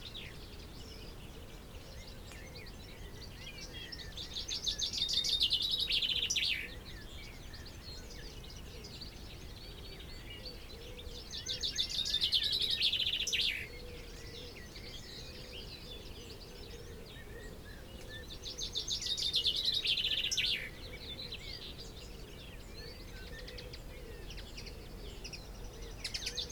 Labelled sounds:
Common Chaffinch (Fringilla coelebs)
- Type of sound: song